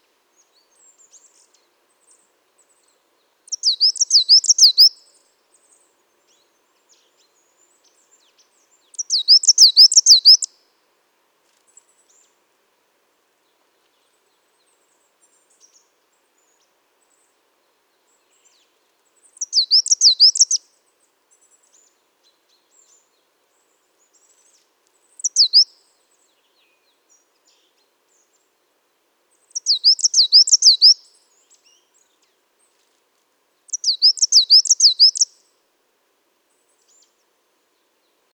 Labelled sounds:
Coal Tit (Periparus ater)
- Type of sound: song